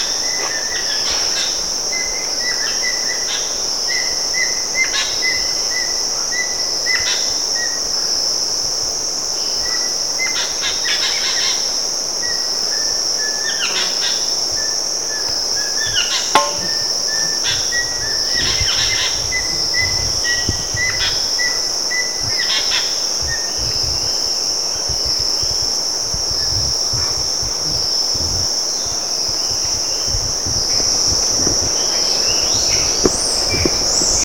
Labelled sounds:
Lesser Necklaced Laughingthrush (Garrulax monileger)
- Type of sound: call
- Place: Namdapha National Park, Changlang District, Arunachal Pradesh, India
- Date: 1998-01-02
- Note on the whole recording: calls from a large flock